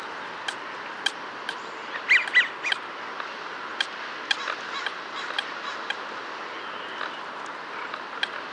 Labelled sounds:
American Coot (Fulica americana)
- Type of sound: call
- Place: Kitslano Beach, Canada
- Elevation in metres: 10
- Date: 2020-02-28 11:30